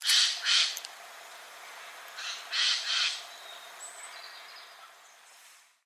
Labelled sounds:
Eurasian Jay (Garrulus glandarius)
- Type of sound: call
- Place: Briteiros (Santo Estêvão), Guimarães, Braga, Portugal
- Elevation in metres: 130
- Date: 2022-11-01 12:59